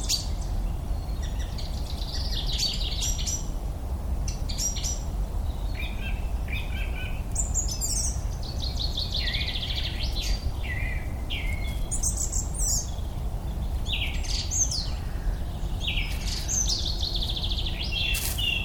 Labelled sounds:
Song Thrush (Turdus philomelos)
- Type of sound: song